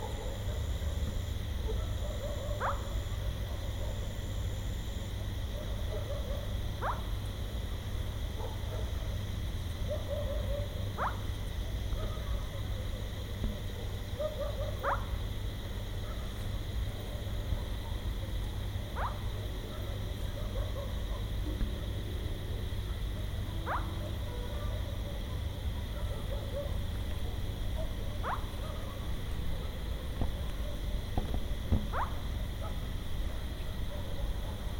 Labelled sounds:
Indian Scops Owl (Otus bakkamoena)
- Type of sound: call, song
- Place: Dehradun, Dehradun, Uttarakhand, India
- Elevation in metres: 600
- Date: 2014-04-12 22:00